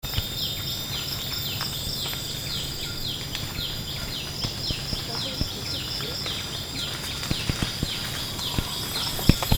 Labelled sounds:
Little Spiderhunter (Arachnothera longirostra)
- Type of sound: call
- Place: Rifle Range Link (CCNR), Singapore
- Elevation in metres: 40
- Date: 2022-05-16 07:00